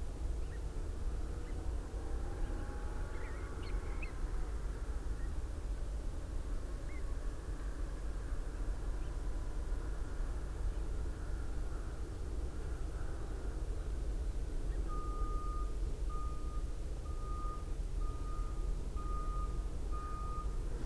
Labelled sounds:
European Golden Plover (Pluvialis apricaria)
- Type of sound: flight call